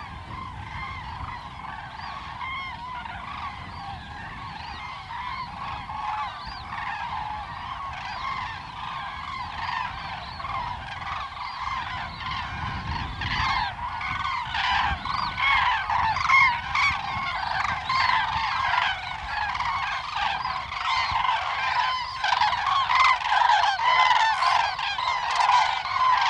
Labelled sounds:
Common Crane (Grus grus)
- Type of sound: call